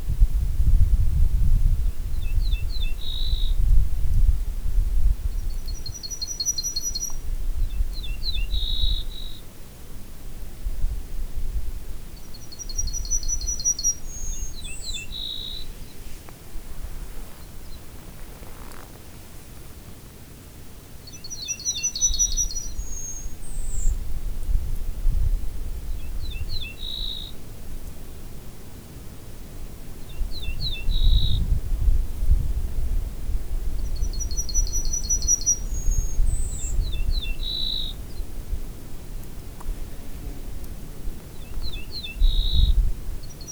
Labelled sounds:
Ortolan Bunting (Emberiza hortulana)